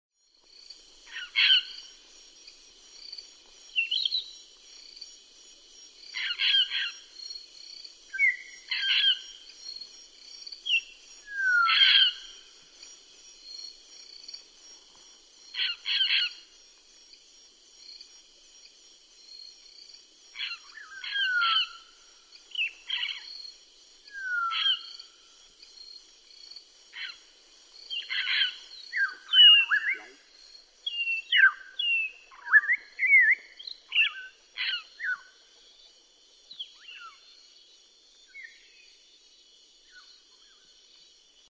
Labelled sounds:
Grey Parrot (Psittacus erithacus)
- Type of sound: call
- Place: Bobiri Butterfly Reserve, Ghana
- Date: 2022-03-12 19:00
- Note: Calls of a group in flight which apparently left the pre-roosting site in total darkness